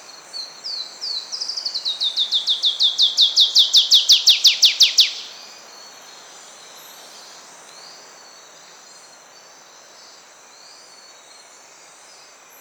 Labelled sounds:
Buff-rumped Warbler (Myiothlypis fulvicauda)
- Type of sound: song